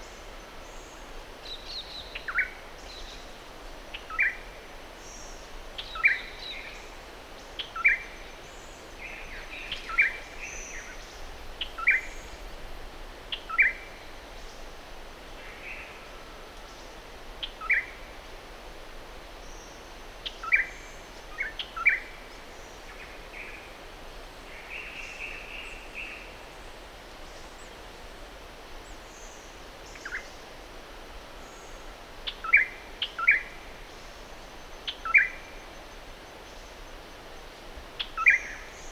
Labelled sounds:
Long-billed Wren (Cantorchilus longirostris)